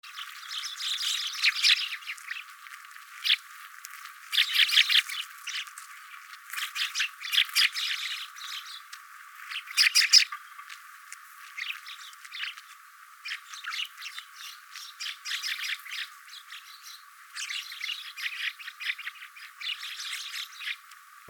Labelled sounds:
Eurasian Tree Sparrow (Passer montanus)
- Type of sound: call
- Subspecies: montanus
- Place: Cheboksary, gorod Cheboksary, Республика Чувашская - Чувашия, Russian Federation
- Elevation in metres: 190
- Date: 2014-11-27 11:00